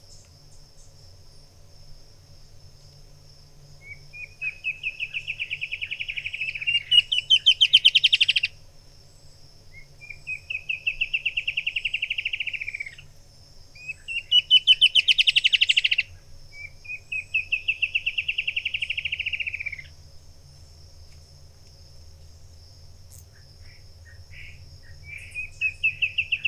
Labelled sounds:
Pygmy Antwren (Myrmotherula brachyura)
- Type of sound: song